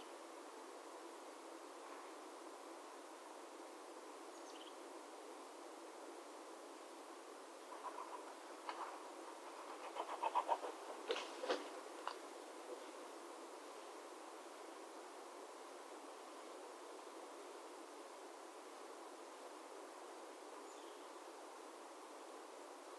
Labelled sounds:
Common Wood Pigeon (Columba palumbus)
- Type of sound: song